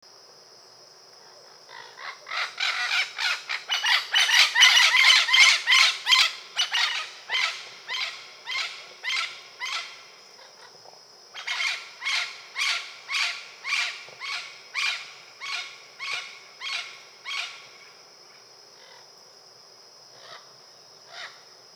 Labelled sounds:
Orange-winged Amazon (Amazona amazonica)
- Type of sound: call
- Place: Três Lagoas, Três Lagoas, Mato Grosso do Sul, Brazil
- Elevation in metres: 320
- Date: 2019-07-27 05:30
- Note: FCF 2673